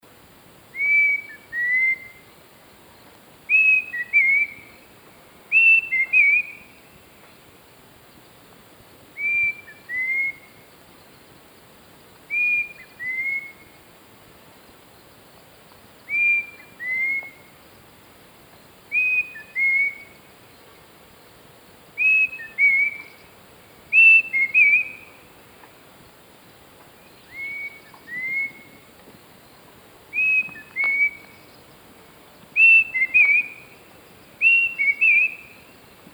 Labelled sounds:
Rusty-breasted Cuckoo (Cacomantis sepulcralis)
- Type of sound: song
- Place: Mount Polis, Luzon, Philippines
- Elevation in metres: 1800
- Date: 1985-03-03 09:30